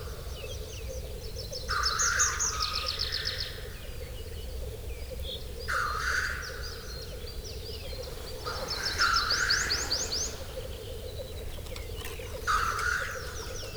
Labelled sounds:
Tree Pipit (Anthus trivialis)
- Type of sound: song